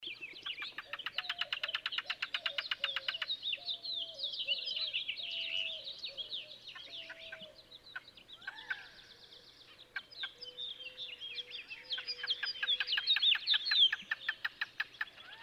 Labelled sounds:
Cactus Wren (Campylorhynchus brunneicapillus)
- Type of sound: call
- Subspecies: couesi
- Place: Portal, Arizona, United States
- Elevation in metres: 1400
- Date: 2015-05-20 05:14
- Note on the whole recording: 'tuck' series of calls